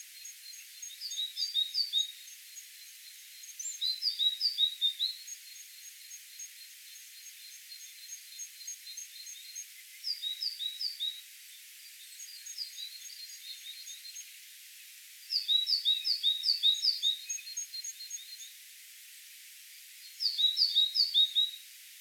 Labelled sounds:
Great Tit (Parus major)
- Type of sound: song